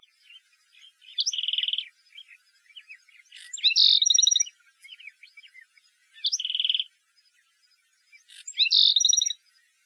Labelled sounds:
Black-throated Sparrow (Amphispiza bilineata)
- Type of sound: song
- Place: Tucson, Pima County, Arizona, United States
- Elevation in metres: 800
- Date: 2016-08-03 06:00